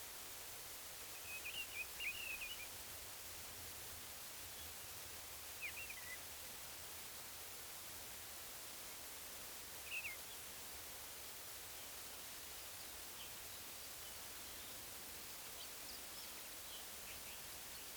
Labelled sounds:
Mistle Thrush (Turdus viscivorus)
- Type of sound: song
- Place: Arrondissement de Carpentras (near Bédoin), Vaucluse, Provence-Alpes-Côte d'Azur, France
- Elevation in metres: 1800
- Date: 2022-05-01 07:30